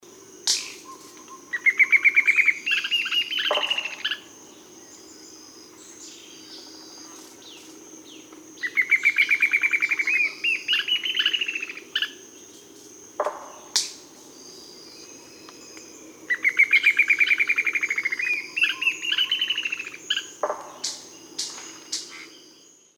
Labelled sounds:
Dusky Antbird (Cercomacroides tyrannina)
- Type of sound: female song
- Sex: male
- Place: Porto Grande, AP. Campina south of town, Brazil
- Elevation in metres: 90
- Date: 2000-12-05 06:48
- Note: Campina